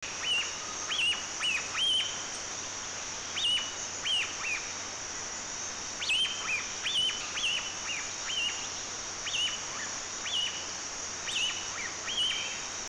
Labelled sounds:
Blue-throated Piping Guan (Pipile cumanensis)
- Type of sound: alarm call
- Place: Rio Azul - RC Amarakaeri (Madre de Dios), Peru
- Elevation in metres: 400
- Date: 2008-05-06 16:00
- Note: After a successful attack by a black-and-white hawk eagle